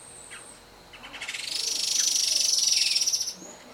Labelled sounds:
Yellow-winged Tanager (Thraupis abbas)
- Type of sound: song
- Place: Reserva Natural Privada Chajbaoc, Alta Verapaz, Guatemala
- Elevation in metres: 1300
- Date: 2015-04-07 08:30